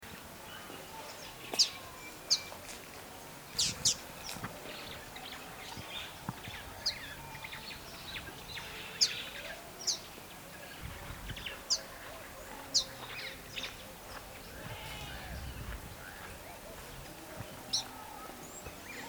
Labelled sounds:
Steel-blue Whydah (Vidua hypocherina)
- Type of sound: call
- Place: Suam lowlands near Kiberengi, Kacheliba, West Pokot County, Kenya
- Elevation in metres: 1400
- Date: 2021-11-21 10:30